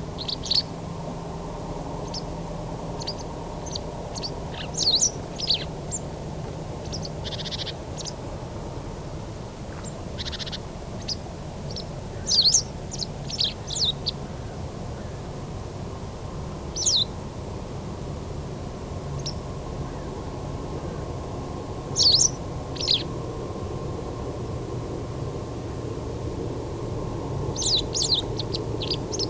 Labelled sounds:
White Wagtail (Motacilla alba)
- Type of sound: autumn singing